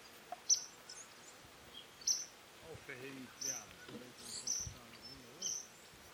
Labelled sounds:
Spotted Tody-Flycatcher (Todirostrum maculatum)
- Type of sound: song
- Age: adult
- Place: Sinop, Ponte do rio Teles Pires, Mato Grosso, Brazil
- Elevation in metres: 320
- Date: 2022-09-21 17:51
- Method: in the hand